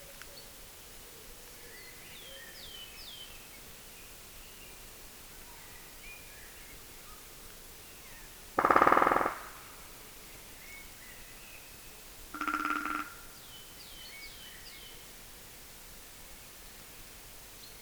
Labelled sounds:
Great Spotted Woodpecker (Dendrocopos major)
- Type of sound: drumming